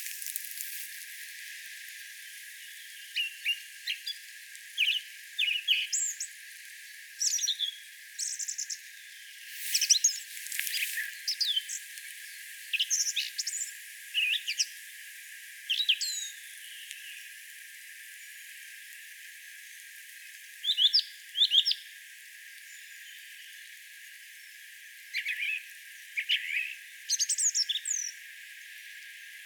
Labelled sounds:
Song Thrush (Turdus philomelos)
- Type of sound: song